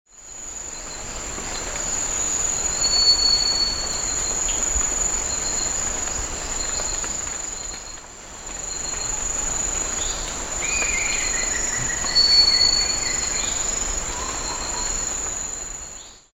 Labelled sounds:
Berlepsch's Tinamou (Crypturellus berlepschi)
- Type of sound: song
- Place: Esmeraldas: Corriente Grande, Salto del Bravo, Río Bravo, Ecuador
- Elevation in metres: 150
- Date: 2001-03-21